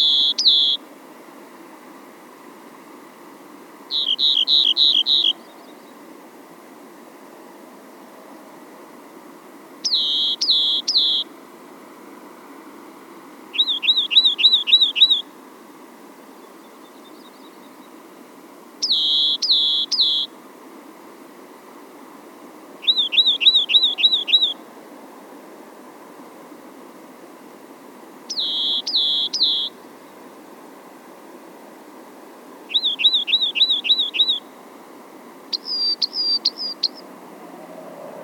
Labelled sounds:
Rock Wren (Salpinctes obsoletus)
- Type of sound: call